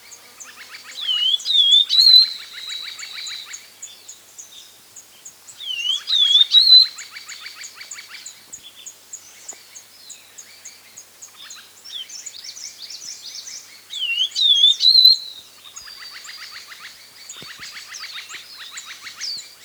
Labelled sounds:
Bar-throated Minla (Actinodura strigula)
- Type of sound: song